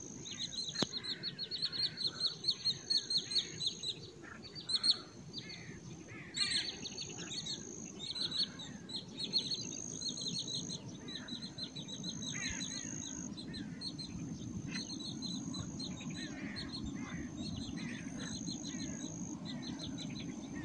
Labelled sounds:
Wood Sandpiper (Tringa glareola)
- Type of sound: flight call
- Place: Oprisavci, Općina Oprisavci, Brodsko-posavska županija, Croatia
- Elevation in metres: 80
- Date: 2021-07-25 08:30